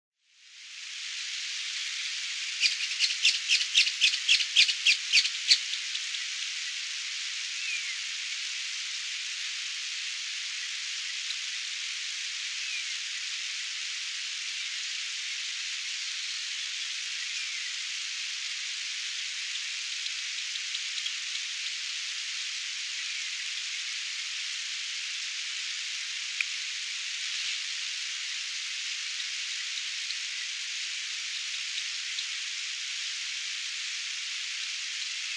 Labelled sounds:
White-throated Tyrannulet (Mecocerculus leucophrys)
- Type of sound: song
- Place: Colombia Colombia/ Tolima /Santa Isabel/La Estrella, Colombia
- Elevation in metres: 3600
- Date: 2007-05-12 10:10